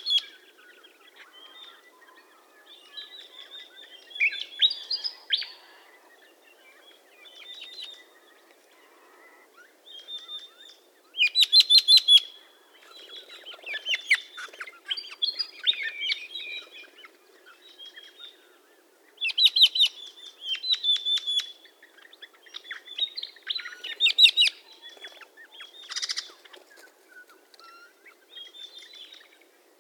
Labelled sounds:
Chestnut-crowned Babbler (Pomatostomus ruficeps)
- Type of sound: call